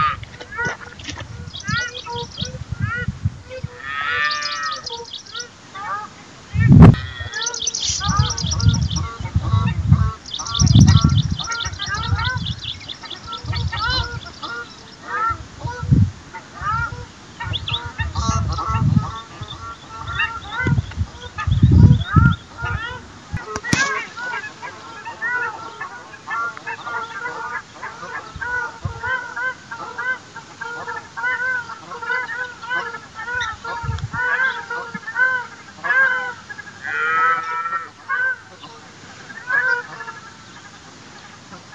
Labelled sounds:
South African Shelduck (Tadorna cana)
- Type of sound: call
- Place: Bedford, Eastern Cape, South Africa
- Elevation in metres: 800
- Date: 2017-03-22 12:15